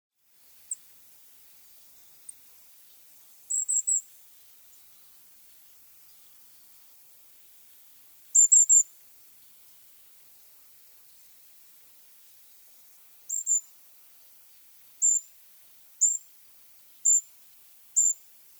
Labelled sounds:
Golden-crowned Kinglet (Regulus satrapa)
- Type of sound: call
- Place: Vacation Island, San Diego County, California, United States
- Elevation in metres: 0
- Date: 2022-01-29 06:56